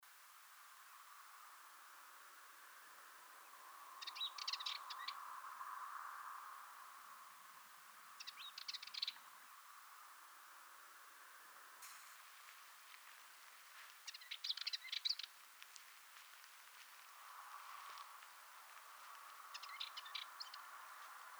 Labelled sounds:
Tristram's Warbler (Curruca deserticola)
- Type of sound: song
- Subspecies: maroccana
- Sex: male
- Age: adult
- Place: Taadadate, Province de Tinghir, Drâa-Tafilalet, Morocco
- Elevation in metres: 2000
- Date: 2022-12-06 17:50